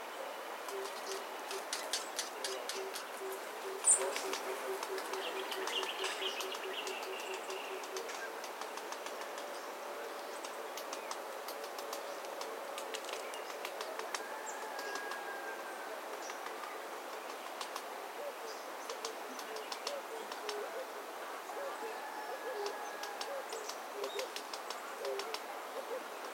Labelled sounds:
Abyssinian Woodpecker (Dendropicos abyssinicus)